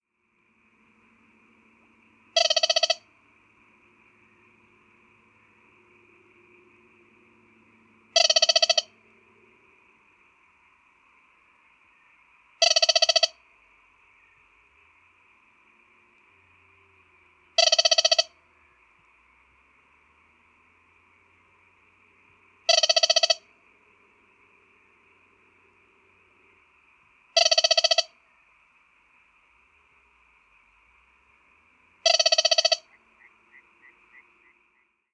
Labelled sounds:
Band-bellied Crake (Zapornia paykullii)
- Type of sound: song
- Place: Muraviovka Park, Russian Federation
- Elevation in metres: 120
- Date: 2016-05-31 22:01